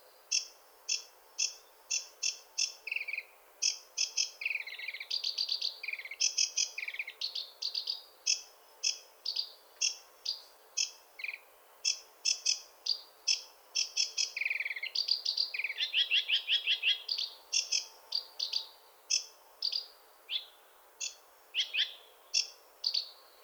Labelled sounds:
Sedge Warbler (Acrocephalus schoenobaenus)
- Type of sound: song